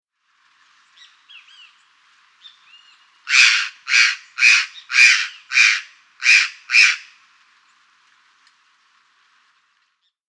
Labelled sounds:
White-throated Magpie-Jay (Calocitta formosa)
- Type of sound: call
- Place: Carara NP area, Puntarenas, Costa Rica
- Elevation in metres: 10
- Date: 2010-03-22 15:00